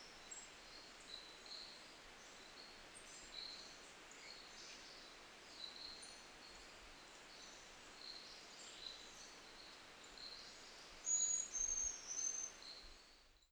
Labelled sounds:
White-tailed Tyrannulet (Mecocerculus poecilocercus)